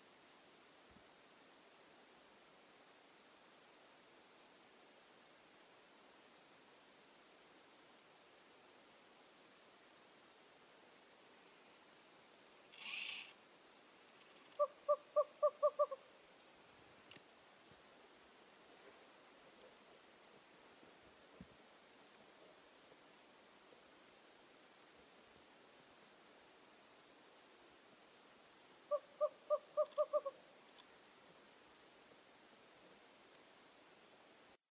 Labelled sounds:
Western Screech Owl (Megascops kennicottii)
- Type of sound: song